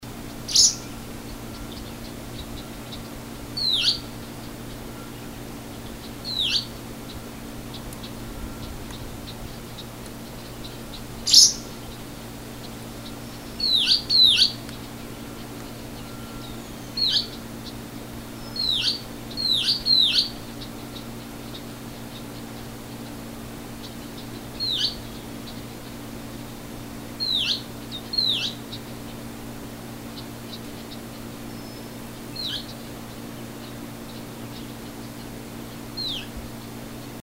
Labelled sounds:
Barn Swallow (Hirundo rustica)
- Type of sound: call
- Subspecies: erythrogaster
- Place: Big South Fork Information Center, Tennessee, United States
- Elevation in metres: 600
- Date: 2011-06-08